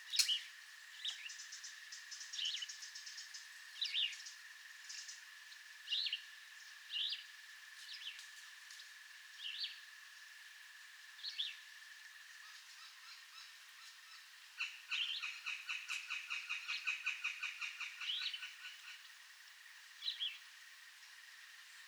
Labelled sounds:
Plumbeous Vireo (Vireo plumbeus)
- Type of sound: song